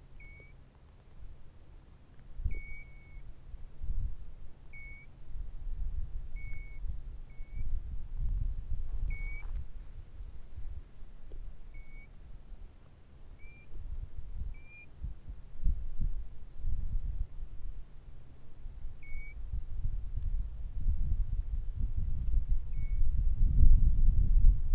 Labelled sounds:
European Golden Plover (Pluvialis apricaria)
- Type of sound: alarm call